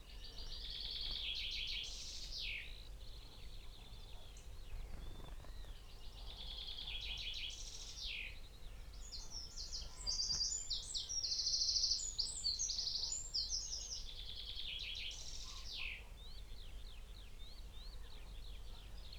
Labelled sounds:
Willow Warbler (Phylloscopus trochilus)